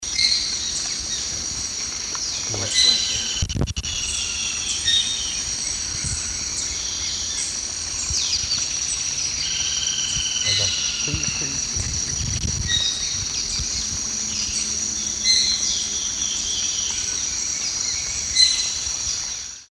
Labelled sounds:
Black-headed Parrot (Pionites melanocephalus)
- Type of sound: song
- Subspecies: pallidus
- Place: Orellana: 'Maxus' road km 37 (27 km SSE Pompeya), Ecuador
- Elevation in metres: 250
- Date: 1994-07-02 6:30